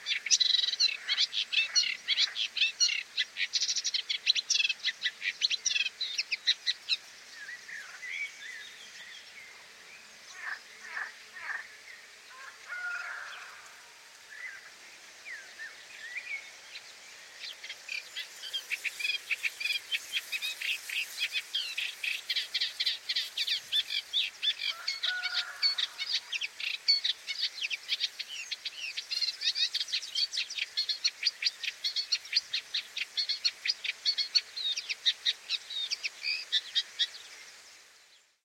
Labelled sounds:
Eurasian Reed Warbler (Acrocephalus scirpaceus)
- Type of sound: song